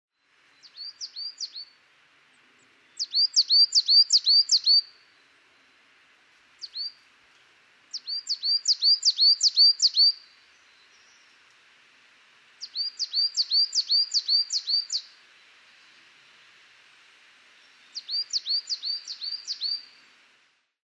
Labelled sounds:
Coal Tit (Periparus ater)
- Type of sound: song
- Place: Tuin Rijmenam, Antwerpen, Vlaanderen, Belgium
- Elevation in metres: 10
- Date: 2020-02-12 15:20